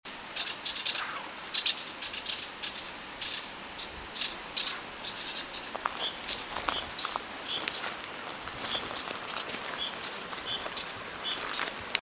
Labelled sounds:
Sepia-brown Wren (Cinnycerthia olivascens)
- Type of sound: call
- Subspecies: olivascens
- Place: Camino a las Torres - La Ruidosa, Colombia
- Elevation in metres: 2200
- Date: 2021-01-18 07:00